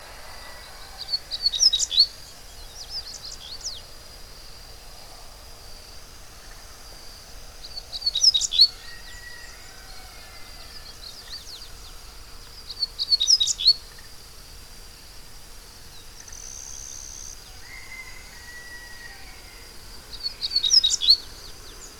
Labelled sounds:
Yellow-bellied Seedeater (Sporophila nigricollis)
- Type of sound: song
- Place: Quibor - Sanare road, Lara, Venezuela
- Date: 2000-07-22 06:00
- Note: ID certainty 100%. (Archiv. tape 111 side A track 1 seq. A)